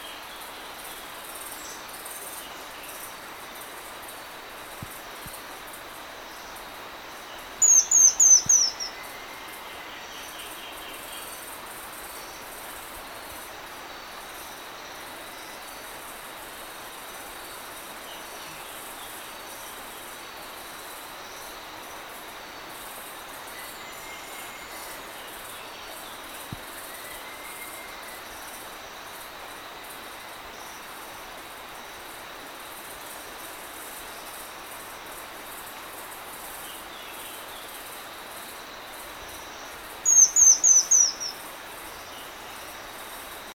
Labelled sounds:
Pin-tailed Manakin (Ilicura militaris)
- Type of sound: song